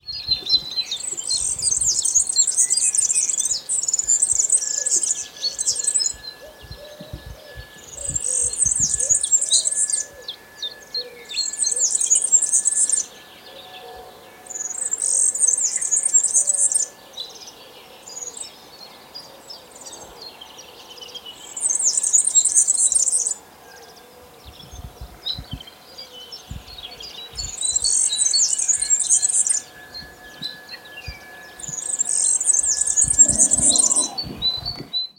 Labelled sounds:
European Serin (Serinus serinus)
- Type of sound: song
- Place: Arrondissement de Saint-Brieuc (near Caurel), Côtes-d'Armor, Brittany, France
- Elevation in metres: 150
- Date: 2022-04-03 10:00